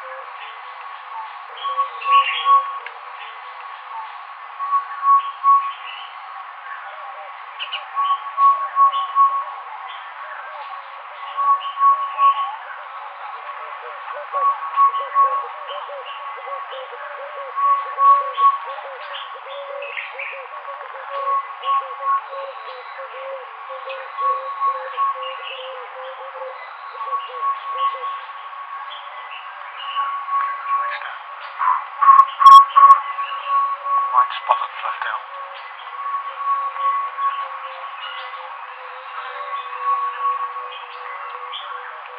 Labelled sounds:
White-spotted Flufftail (Sarothrura pulchra)
- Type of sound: song